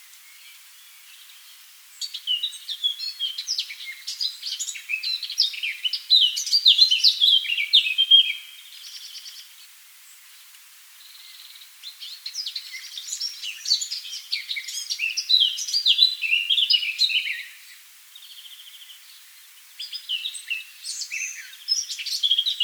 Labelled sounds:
Eurasian Blackcap (Sylvia atricapilla)
- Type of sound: song